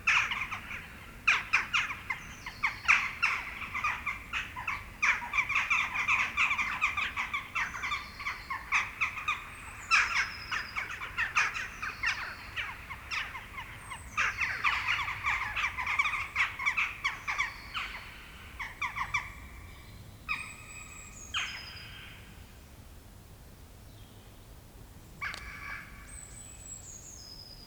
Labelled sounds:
Western Jackdaw (Coloeus monedula)
- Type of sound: call